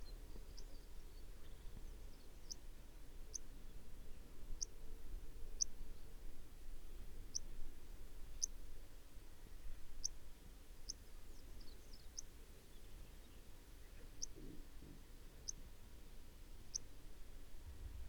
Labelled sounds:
Corn Bunting (Emberiza calandra)
- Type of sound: call
- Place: Ryedale District (near West Lutton), North Yorkshire, England, United Kingdom
- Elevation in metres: 110
- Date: 2021-07-14 06:23